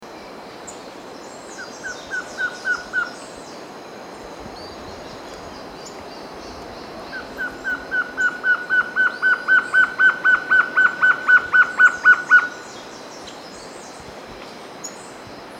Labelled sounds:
Gartered Trogon (Trogon caligatus)
- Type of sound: song
- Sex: male
- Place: Las Heliconias Lodge, Volcan Tenorio, Alajuela, Costa Rica
- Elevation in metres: 550
- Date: 2019-07-17 07:00